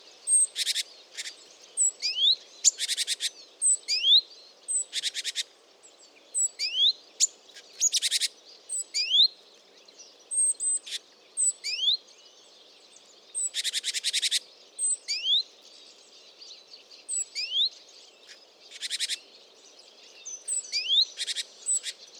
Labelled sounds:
Great Tit (Parus major)
- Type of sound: alarm call, call, chatter, whistles
- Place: Moisson, Yvelines, Île-de-France, France
- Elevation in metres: 30
- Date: 2021-03-07 08:00